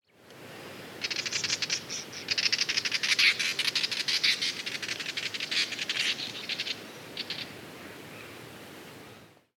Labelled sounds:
Willie Wagtail (Rhipidura leucophrys)
- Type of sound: call
- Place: Sturt NP, Olive Downs area, New South Wales, Australia
- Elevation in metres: 190
- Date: 2020-08-27 09:00